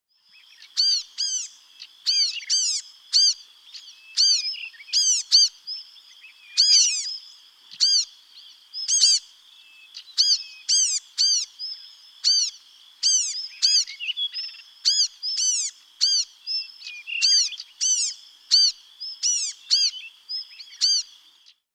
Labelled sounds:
Churring Cisticola (Cisticola njombe)